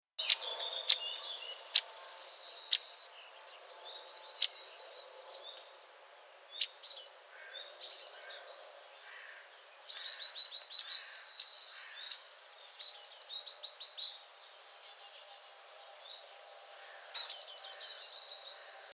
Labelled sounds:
Cetti's Warbler (Cettia cetti)
- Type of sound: alarm call
- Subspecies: cetti
- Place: Écharcon, Essonne, Île-de-France, France
- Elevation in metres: 50
- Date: 2004-06-21 12:00